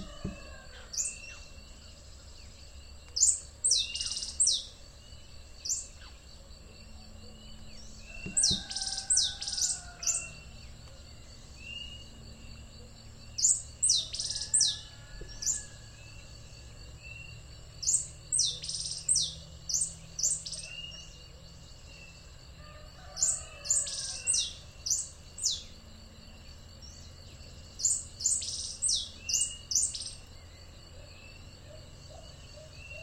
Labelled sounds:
Black-chested Sparrow (Peucaea humeralis)
- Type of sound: song